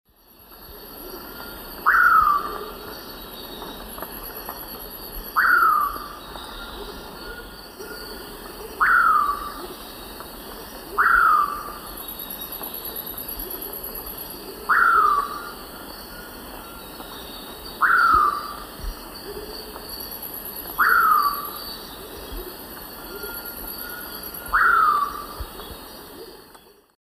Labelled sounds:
Ocellated Poorwill (Nyctiphrynus ocellatus)
- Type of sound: song
- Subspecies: ocellatus
- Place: Orellana: Río Pacuyacu, Ecuador
- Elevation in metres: 212